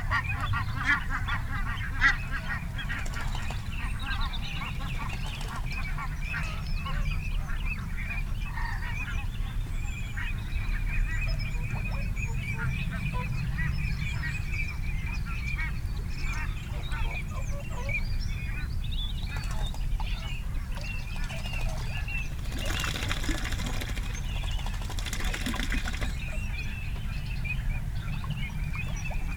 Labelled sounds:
Song Thrush (Turdus philomelos)
- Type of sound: song